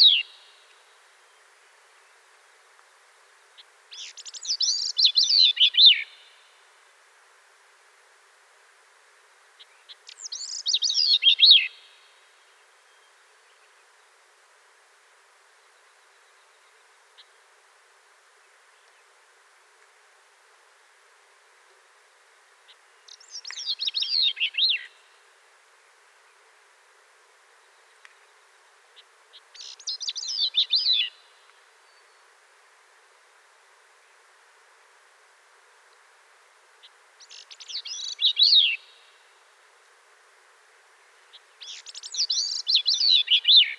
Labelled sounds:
Grey-cheeked Thrush (Catharus minimus)
- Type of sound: song